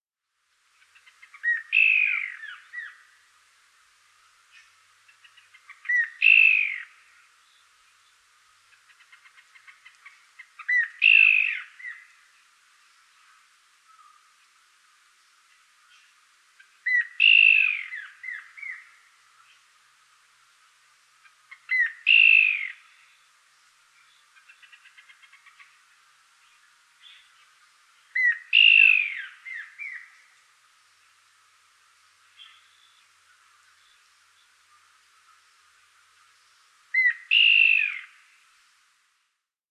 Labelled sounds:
Riparian Antbird (Cercomacroides fuscicauda)
- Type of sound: song
- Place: Manu lowlands, Madre de Dios, Peru
- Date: 2009-07-25 13:00
- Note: ID certainty 100%. (Archiv. tape 544 side A track 130 seq. A)